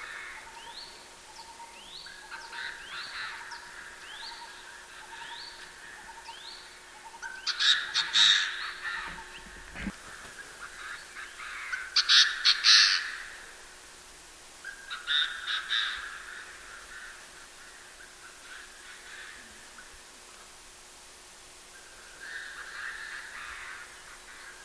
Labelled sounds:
Chinese Francolin (Francolinus pintadeanus)
- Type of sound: call